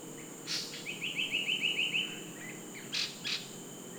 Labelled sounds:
Large Woodshrike (Tephrodornis virgatus)
- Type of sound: call, song
- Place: Peninsular Malaysia (near Kuala Lumpur), Wilayah Persekutuan Kuala Lumpur, Malaysia
- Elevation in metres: 150
- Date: 2020-11-29 13:30
- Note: During a wave of large woodshrike, saw a few of them at the same place together with several black-winged flycatcher-shrikes